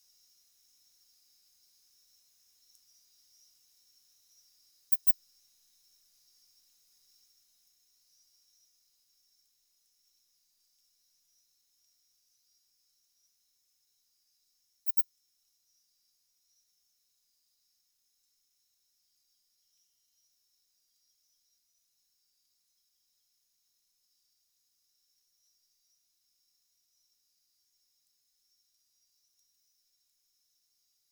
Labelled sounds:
Honduran White Bat (Ectophylla alba)
- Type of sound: social call
- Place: Puerto Viejo, Sarapiqui, Heredia Province, Costa Rica
- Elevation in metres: 40
- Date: 2011-03-12 06:00
- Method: roosting
- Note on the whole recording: Bats were recorded when returning to their roost